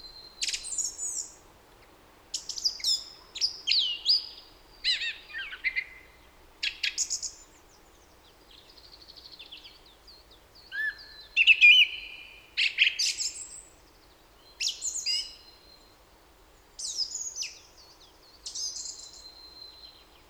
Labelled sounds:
Song Thrush (Turdus philomelos)
- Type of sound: song